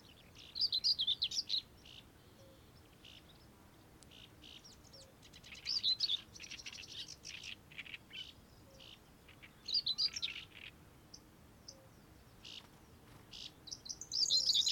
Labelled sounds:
Common Whitethroat (Curruca communis)
- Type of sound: song